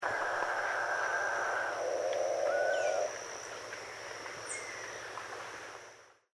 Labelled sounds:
Capuchinbird (Perissocephalus tricolor)
- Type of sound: call
- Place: Flor de Inirida, Guainía, Colombia
- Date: 2021-11-22 05:30
- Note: Incomplete call of a wandering bird